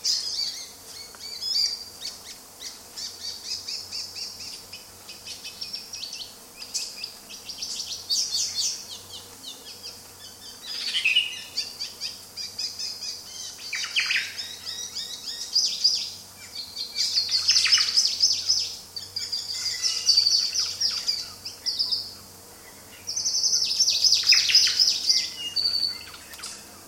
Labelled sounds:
Hawaii Amakihi (Chlorodrepanis virens)
- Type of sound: subsong
- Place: Pu'u O'o trail, E slope Mauna Kea, Hawai'i (Big Is), HA, United States
- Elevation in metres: 1800
- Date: 2017-08-15 11:05
- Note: Amakihi (Chlorodrepanis virens) clearly visually identified in vicinty, and it sounds much like subsong of Amakihi, such as XC384971 and XC384969. I think the calls heard from 00:10 are Omao (Myadestes obscurus) and that Apapane (Himatione sanguinea) is heard at the very end. Song of a similar type was also recorded four days later (XC384971) and another recording from nearby Kipuka 21 has been uploaded as XC384969. SNR≤39dB. Sony PCM-M10 internal microphones with Reinhardt windscreen